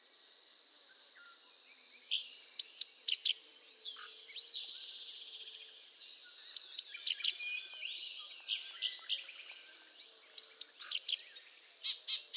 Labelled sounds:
Five-striped Sparrow (Amphispizopsis quinquestriata)
- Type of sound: song